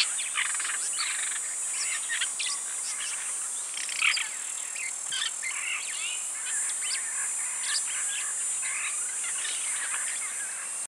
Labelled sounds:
Ashy Starling (Lamprotornis unicolor)
- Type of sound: song